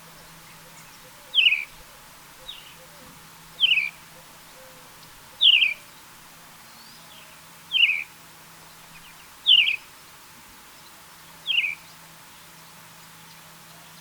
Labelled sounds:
Blackstart (Oenanthe melanura)
- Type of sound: song